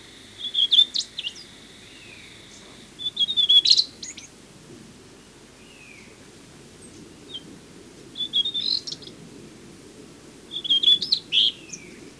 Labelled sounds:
Glossy-black Thrush (Turdus serranus)
- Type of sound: song